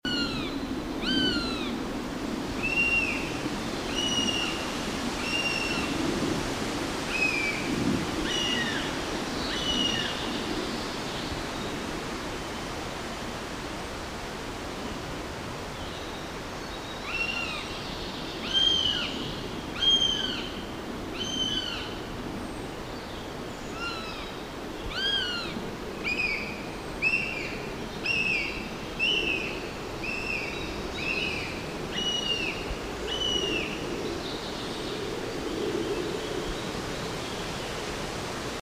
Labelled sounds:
Northern Goshawk (Accipiter gentilis)
- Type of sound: begging juvenile
- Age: juvenile
- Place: Munte, Torrekensstraat Belgium, Belgium
- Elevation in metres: 35
- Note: left the nest (no detailed location given)